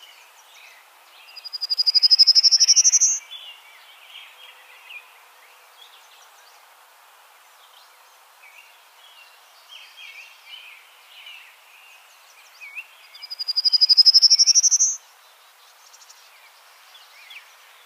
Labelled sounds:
Prairie Warbler (Setophaga discolor)
- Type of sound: song